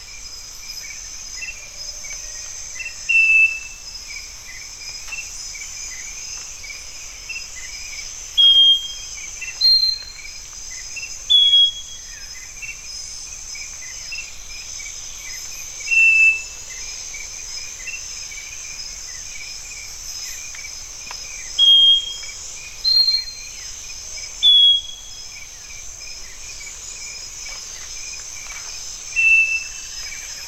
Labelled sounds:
Southern Nightingale-Wren (Microcerculus marginatus)
- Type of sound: song